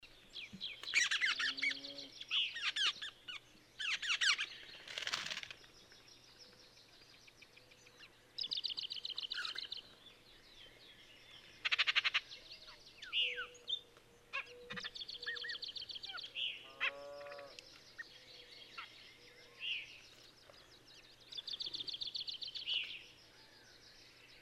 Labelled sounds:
Bullock's Oriole (Icterus bullockii)
- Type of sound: call
- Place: Portal, Arizona, United States
- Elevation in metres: 1400
- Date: 2015-05-19 05:02
- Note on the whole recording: continued fight, now seen to involve two adult males, chasing each other in the low mesquites where they give their dawn songs; includes some towhee-like strife right at the start, excited ree-ree-ree type calls at 0:46, many little odd squabbling calls e.g., after 1:40, followed by the final major fight at 2:40; at end of dawn song period, same birds as recorded often giving dawn song